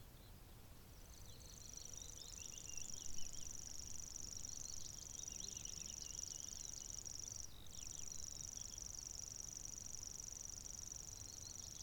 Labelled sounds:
Common Grasshopper Warbler (Locustella naevia)
- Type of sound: song